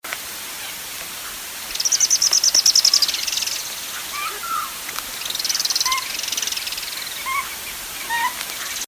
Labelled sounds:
Buff-winged Cinclodes (Cinclodes fuscus)
- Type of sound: song
- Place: Laguna LA4, Meseta Buenos Aires, Santa Cruz, Argentina
- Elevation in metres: 1400
- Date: 2017-02-05 09:00
- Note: Vocalization was made just before the bird displayed to another bird, not sure if mating display or threat display, about 40ft from me. Amplified and high pass filter with Audacity